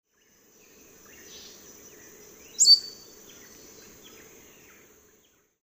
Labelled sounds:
Cardinal Myzomela (Myzomela cardinalis)
- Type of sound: call
- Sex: male
- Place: Upolu, Lake Lanoto'o, Western Samoa
- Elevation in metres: 650
- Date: 2012-07-06 08:11
- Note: Male bird foraging in top strata of a floweing tree